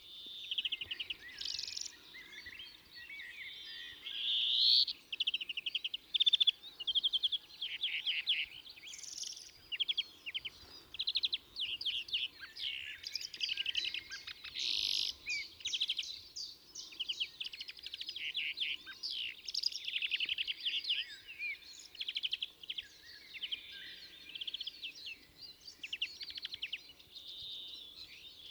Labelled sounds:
European Greenfinch (Chloris chloris)
- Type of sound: song